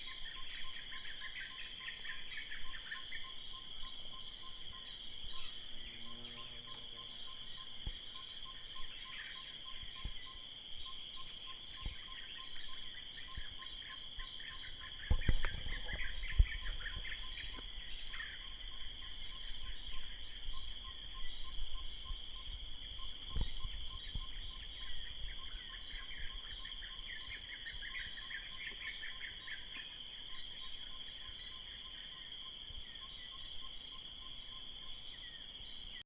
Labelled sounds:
Yellow-rumped Tinkerbird (Pogoniulus bilineatus)
- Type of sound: song